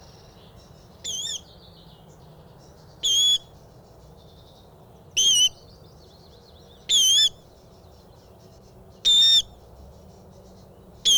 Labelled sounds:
Water Rail (Rallus aquaticus)